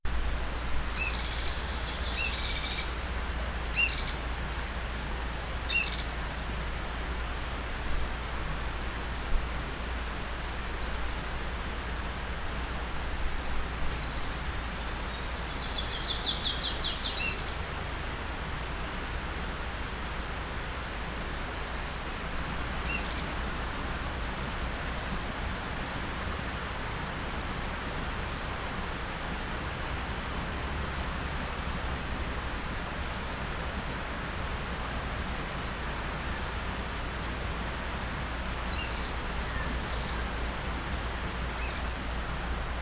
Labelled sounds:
White-ringed Flycatcher (Conopias albovittatus)
- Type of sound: song
- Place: San Francisco Nature Reserve, Torti, Panama
- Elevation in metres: 320
- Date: 2018-01-21 11:06
- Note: Two birds foraging overhead, calling